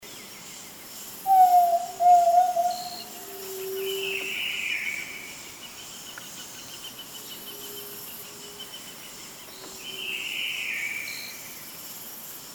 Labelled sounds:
Yellow-legged Tinamou (Crypturellus noctivagus)
- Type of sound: song
- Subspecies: zabele
- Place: Cavernas do Peruaçu National Park, Brazil
- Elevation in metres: 750
- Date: 2002-02-09 09:22
- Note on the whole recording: Semi-deciduous forest